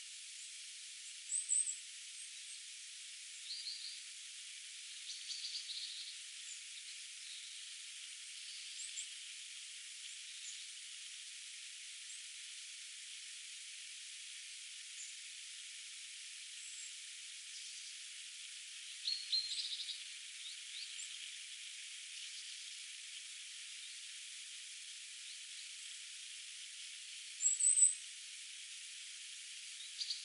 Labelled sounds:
Goldcrest (Regulus regulus)
- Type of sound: call